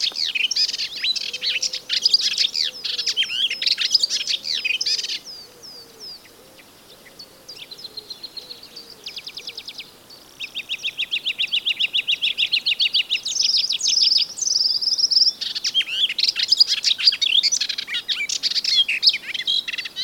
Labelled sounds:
Melodious Warbler (Hippolais polyglotta)
- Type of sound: song